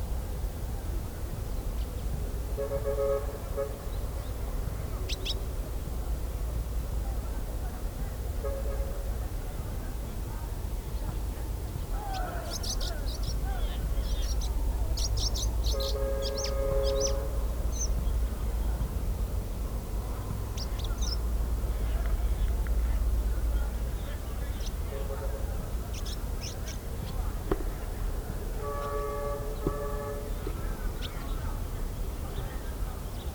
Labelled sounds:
Ethiopian Swallow (Hirundo aethiopica)
- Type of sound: call